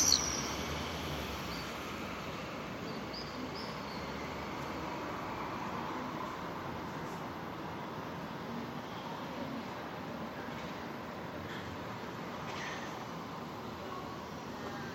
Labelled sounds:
Common Swift (Apus apus)
- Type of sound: duet